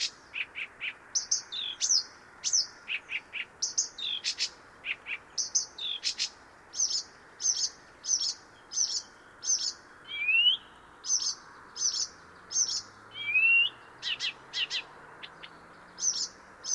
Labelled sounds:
Blyth's Reed Warbler (Acrocephalus dumetorum)